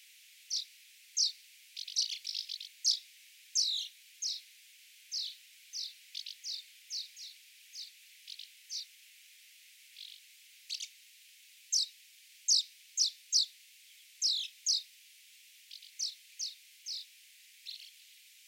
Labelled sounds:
Common House Martin (Delichon urbicum)
- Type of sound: flight call
- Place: Tombeek Kerkstraat (near Overijse), Vlaams-Brabant, Vlaanderen, Belgium
- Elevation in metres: 50
- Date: 2020-09-02 08:30